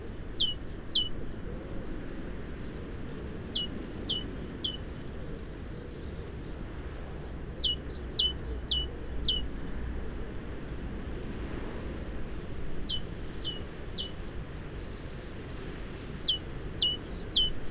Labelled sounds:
Great Tit (Parus major)
- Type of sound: song
- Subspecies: newtoni
- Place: Ryedale District (near Helperthorpe), North Yorkshire, England, United Kingdom
- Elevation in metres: 80
- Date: 2018-03-19 05:15